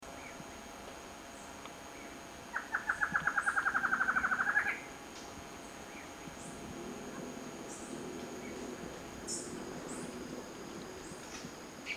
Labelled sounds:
Acre Antshrike (Thamnophilus divisorius)
- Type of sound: song
- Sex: male
- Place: Mâncio Lima, State of Acre, Brazil
- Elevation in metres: 360
- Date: 2019-05-13 07:00